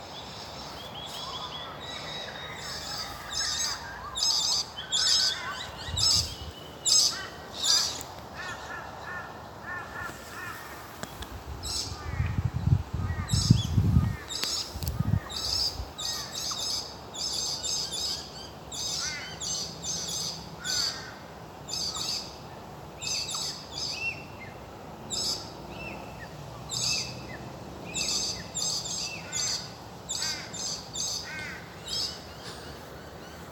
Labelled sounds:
Scaly-breasted Lorikeet (Trichoglossus chlorolepidotus)
- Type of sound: call
- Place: Aspley, Brisbane City, Queensland, Australia
- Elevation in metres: 30
- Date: 2020-06-23 08:59